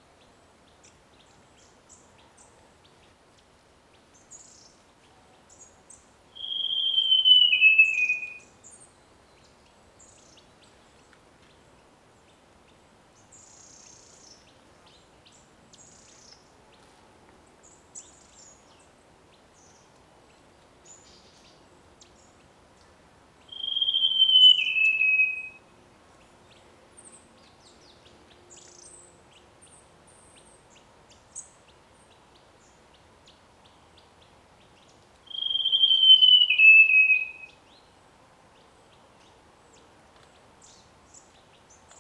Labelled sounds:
Black-headed Sibia (Heterophasia desgodinsi)
- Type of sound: song